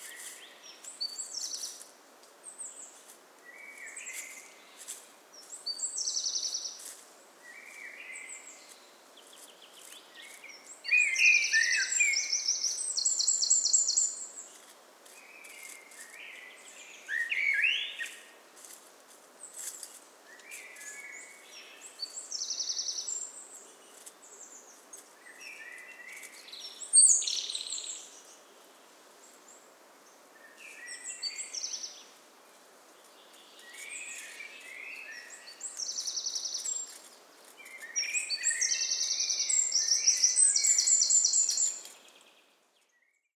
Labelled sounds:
Eurasian Wren (Troglodytes troglodytes)
- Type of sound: song